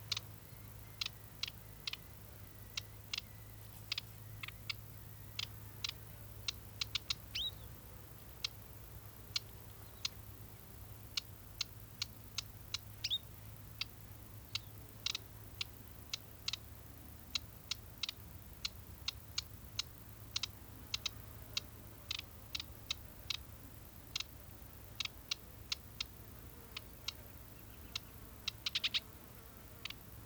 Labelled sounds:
Sedge Warbler (Acrocephalus schoenobaenus)